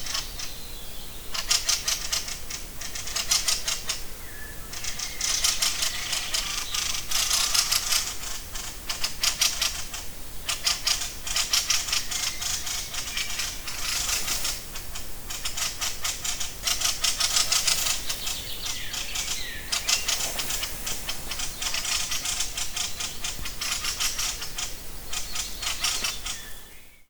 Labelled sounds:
Fieldfare (Turdus pilaris)
- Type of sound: alarm call